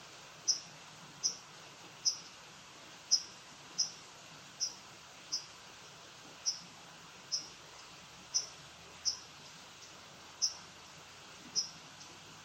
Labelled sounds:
Yellowhammer (Emberiza citrinella)
- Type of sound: alarm call